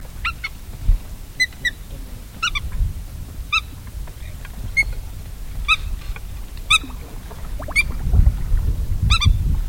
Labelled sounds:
Black-tailed Godwit (Limosa limosa)
- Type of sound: song
- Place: Mangalajodi, Khordha, Odisha, India
- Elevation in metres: 0
- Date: 2013-04-06 11:30
- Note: Bird assuming breeding plumage, seen foraging on a marshy land. Sunny day. Higher-res version available. No modification except amplification